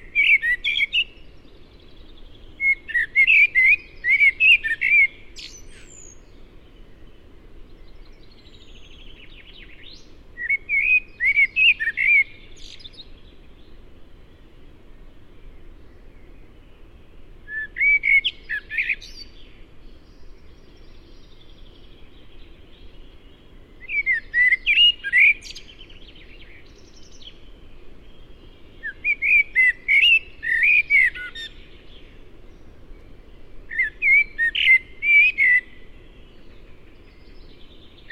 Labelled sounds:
Common Blackbird (Turdus merula)
- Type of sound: song